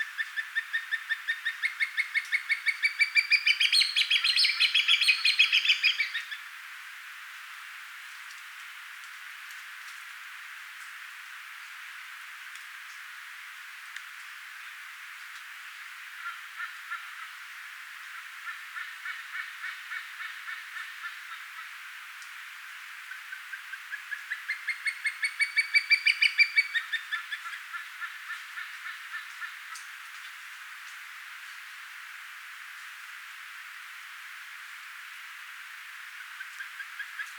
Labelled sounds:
Crowned Hornbill (Lophoceros alboterminatus)
- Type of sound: song